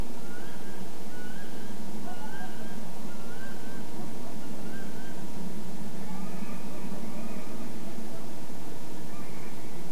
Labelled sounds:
Tawny Owl (Strix aluco)
- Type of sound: call
- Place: Beaumont-lès-Valence, Drôme, Auvergne-Rhône-Alpes, France
- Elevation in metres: 150
- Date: 2020-04-11 04:01